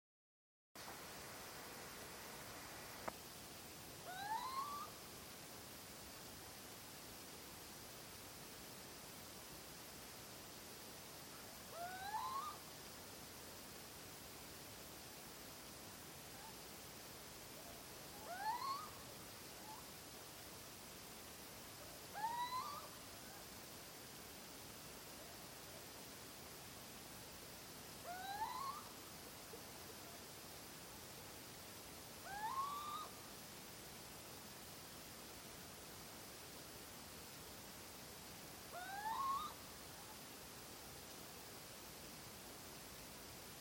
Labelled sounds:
Little Owl (Athene noctua)
- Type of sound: song
- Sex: male
- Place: Voždovac (near Beli Potok), Grad Beograd, Vojvodina, Serbia
- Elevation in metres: 180
- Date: 2017-02-21 01:09